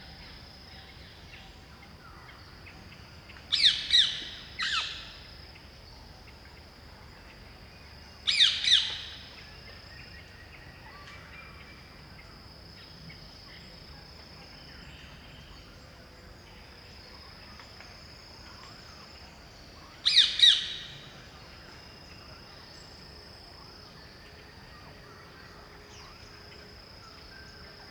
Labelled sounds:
Rose-ringed Parakeet (Psittacula krameri)
- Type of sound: call